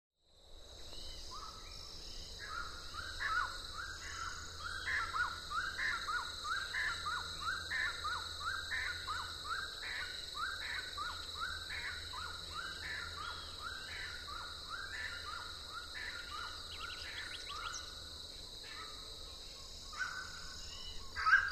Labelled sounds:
Buffy-crowned Wood Partridge (Dendrortyx leucophrys)
- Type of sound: song
- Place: Finca El Zur, Escuintla, Guatemala
- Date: 2024-02-10 07:30
- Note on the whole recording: Duet and song